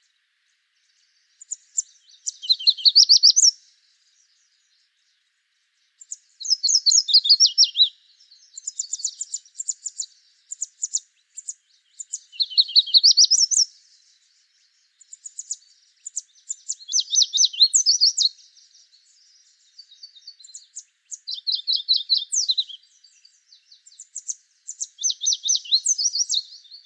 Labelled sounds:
American Yellow Warbler (Setophaga aestiva)